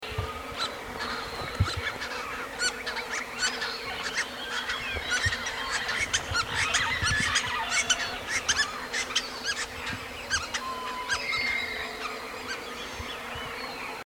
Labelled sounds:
White-fronted Woodpecker (Melanerpes cactorum)
- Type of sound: song
- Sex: female, male
- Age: adult
- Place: Pousada Piuval, Transpantaneira km 12, Poconé, MT, Brazil
- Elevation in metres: 120
- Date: 2020-11-04 08:00